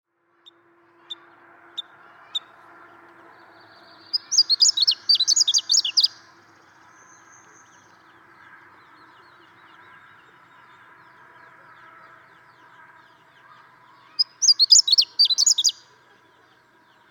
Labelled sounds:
Souimanga Sunbird (Cinnyris sovimanga)
- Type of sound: song
- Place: Zombitse NP, Toliara Prov., Madagascar
- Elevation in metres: 800
- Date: 2015-11-03 17:28